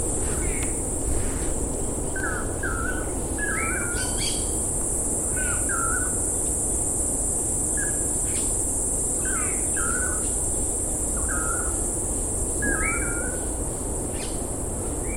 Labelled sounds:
Lance-tailed Manakin (Chiroxiphia lanceolata)
- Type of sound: song
- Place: Between el Cabo San Juan and Arrecifes, Tayrona National Park, Santa Marta, Magdalena, Colombia
- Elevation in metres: 100
- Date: 2017-01-06 15:00
- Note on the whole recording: A longer cut of the same lek registered on XC388393